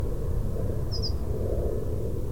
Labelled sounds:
Dunnock (Prunella modularis)
- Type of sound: flight call, nocturnal flight call
- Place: Great Britain (near Hunmanby), North Yorkshire, England, United Kingdom
- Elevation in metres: 60
- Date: 2021-03-07 05:30